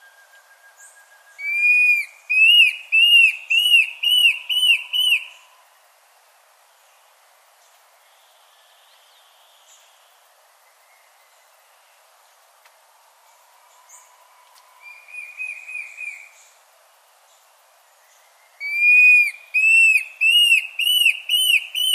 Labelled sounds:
Tufted Antshrike (Mackenziaena severa)
- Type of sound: song
- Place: Intervales State Park. Carmo road, Brazil
- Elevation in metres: 700
- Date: 2016-09-13 09:00